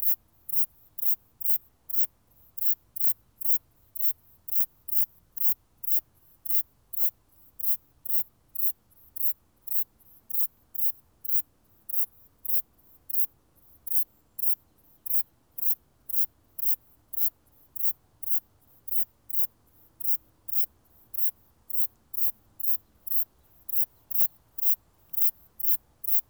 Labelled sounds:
Ephippiger diurnus
- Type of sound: calling song